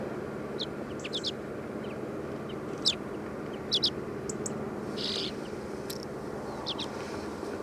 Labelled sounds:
Lesser Redpoll (Acanthis cabaret)
- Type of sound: flight call
- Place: Carolles, Manche, Normandie, France
- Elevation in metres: 50
- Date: 2021-11-10 10:00